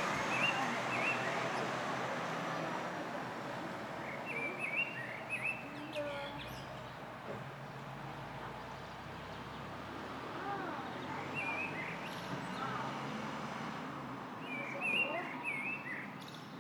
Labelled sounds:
Common Blackbird (Turdus merula)
- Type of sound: song